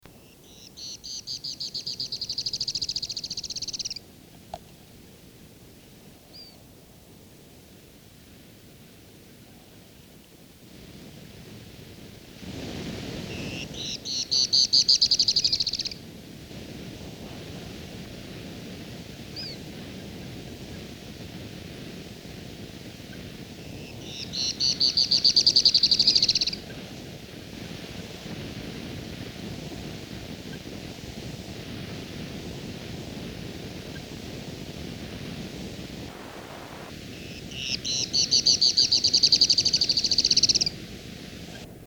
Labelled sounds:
Many-striped Canastero (Asthenes flammulata)
- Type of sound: song
- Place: Pichincha; Mt. Pichincha, Ecuador
- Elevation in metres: 3800
- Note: Previously published on AVoCet as AV10186. Certainty: 100%. ID determined by: not specifically indicated; recordist normally sees birds recorded and indicates if any question; matches other cuts. GPS: estimate from Google Earth